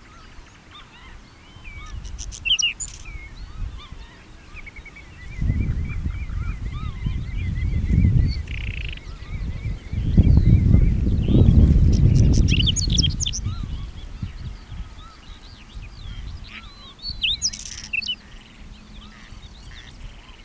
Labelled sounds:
Whinchat (Saxicola rubetra)
- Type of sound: song